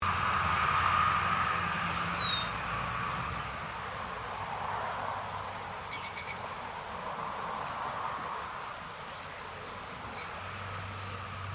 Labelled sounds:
Lesser Goldfinch (Spinus psaltria)
- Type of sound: song
- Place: Nevada (near Sparks), Washoe County, Nevada, United States
- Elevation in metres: 1400
- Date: 2018-04-21 14:00